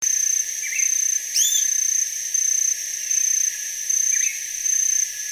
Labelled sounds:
Zimmer's Flatbill (Tolmomyias assimilis)
- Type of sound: call
- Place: São Miguel do Guamá, Pará, Brazil
- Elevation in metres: 10
- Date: 2012-11-13 07:00
- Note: FCF01373 - Fonoteca Casa da Floresta